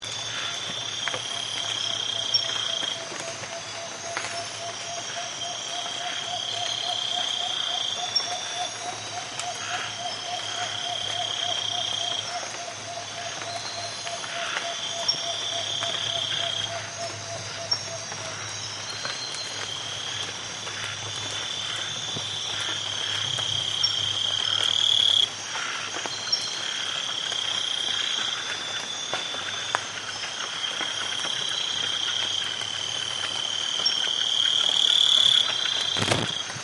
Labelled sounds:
Tawny-bellied Screech Owl (Megascops watsonii)
- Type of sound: song
- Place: Cristalino Jungle Lodge, MT, Brazil
- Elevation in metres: 260
- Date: 2011-11-02 04:45
- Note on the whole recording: Natural, typical song. Recorded at the salt lick not far from the base of the old 50m tower, in terra firme. Bird was probably about 20m away. Filtered below 100 Hz and signal amplified by 10dB